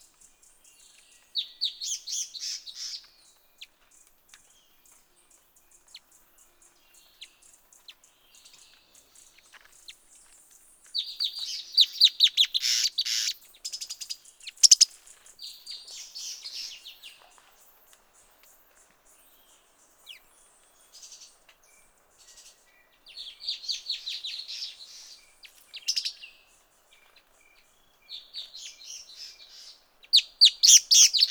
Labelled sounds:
Streak-headed Antbird (Drymophila striaticeps)